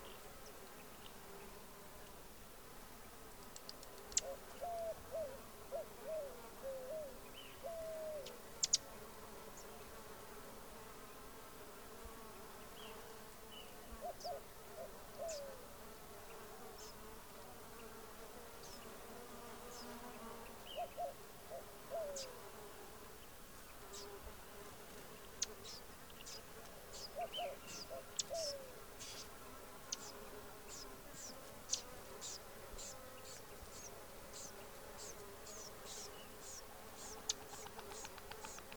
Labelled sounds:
Verdin (Auriparus flaviceps)
- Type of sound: call